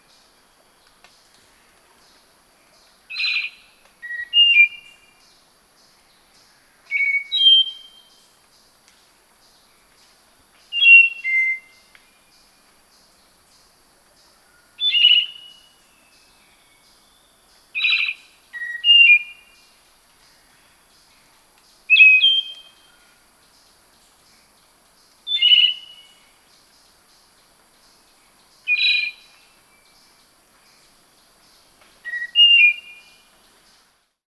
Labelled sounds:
Speckled Nightingale-Thrush (Catharus maculatus)
- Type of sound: song